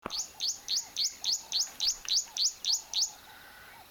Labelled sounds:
Tawny-flanked Prinia (Prinia subflava)
- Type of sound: call
- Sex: male
- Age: adult
- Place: Deelfontein, Vredefort, Free State, South Africa
- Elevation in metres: 1400
- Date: 2022-12-06 08:00